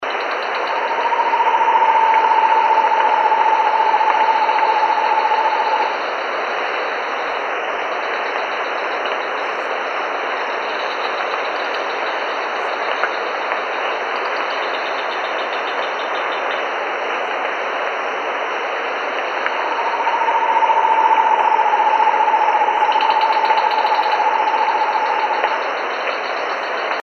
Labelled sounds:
Foothill Screech Owl (Megascops roraimae)
- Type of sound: song
- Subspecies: roraimae
- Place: La Escalera, Sierra de Lema, Bolívar, Venezuela
- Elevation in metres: 700
- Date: 2002-05-14 05:15